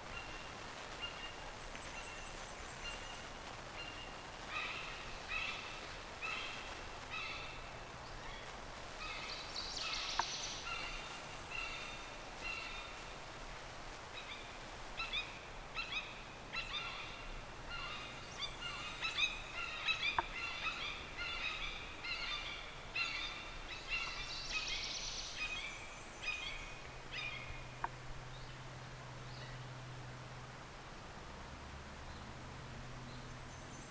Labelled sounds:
Red-shouldered Hawk (Buteo lineatus)
- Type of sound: call